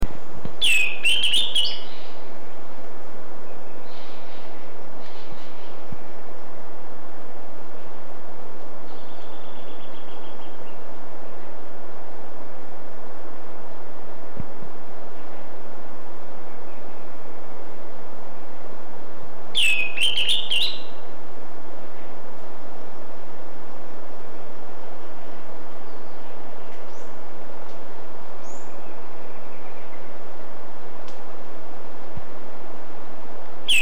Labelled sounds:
Greenish Schiffornis (Schiffornis virescens)
- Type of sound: Song
- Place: Reserva Ecológica de Guapiaçu, RJ, Brazil
- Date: 2007-07-03 13:25